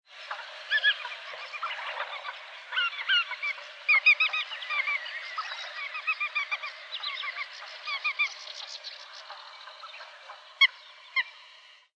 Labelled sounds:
Bar-tailed Godwit (Limosa lapponica)
- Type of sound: call
- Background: Rietzanger)
- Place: Lauwersmeer, Groningen, Netherlands
- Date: 2007-05-18 07:25